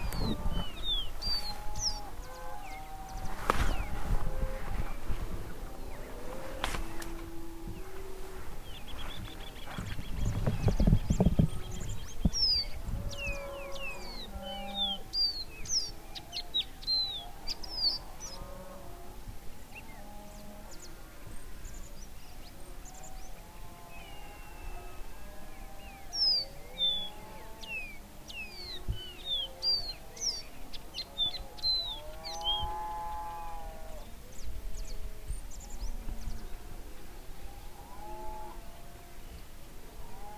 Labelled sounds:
Tawny-bellied Seedeater (Sporophila hypoxantha)
- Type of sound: song